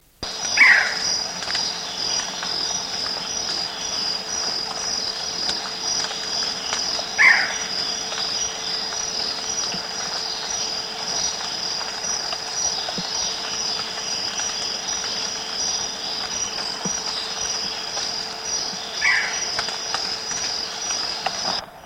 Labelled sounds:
Bornean Banded Pitta (Hydrornis schwaneri)
- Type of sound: song
- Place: Sabah; Danum Valley, Rhino Ridge, Malaysia
- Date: 1990-09-26
- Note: Previously published on AVoCet as AV5488. Certainty: 100%. ID determined by: not specifically indicated; recordist normally sees birds recorded and indicates if any question. GPS: rough estimate from Google Earth